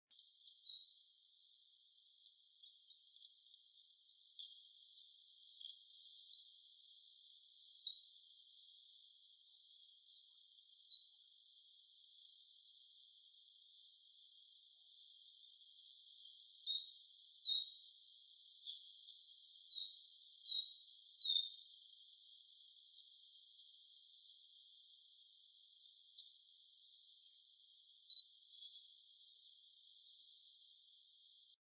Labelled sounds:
Sakhalin Leaf Warbler (Phylloscopus borealoides)
- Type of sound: song
- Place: Yexie, Songjiang, Shanghai, China
- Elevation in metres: 0
- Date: 2016-04-30 08:30